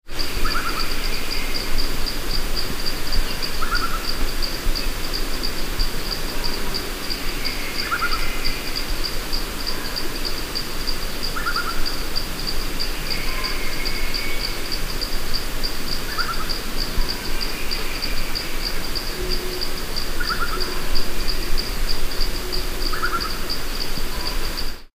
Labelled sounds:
Great Slaty Woodpecker (Mulleripicus pulverulentus)
- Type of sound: call
- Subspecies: harterti
- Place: Paya Wa northeast transect, Alaungdaw Kathapa National Park, Myanmar
- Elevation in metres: 410
- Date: 2006-09-09 10:05